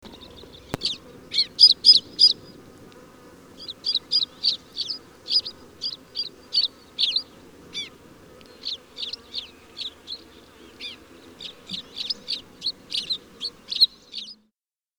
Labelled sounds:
White-winged Snowfinch (Montifringilla nivalis)
- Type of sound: song
- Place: Demirkazık, Çamardı, Nigde, Turkey
- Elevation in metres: 1800
- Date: 2000-05-11 13:00